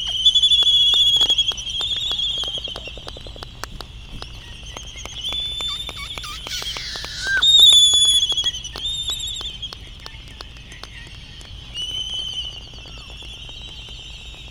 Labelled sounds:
Laysan Albatross (Phoebastria immutabilis)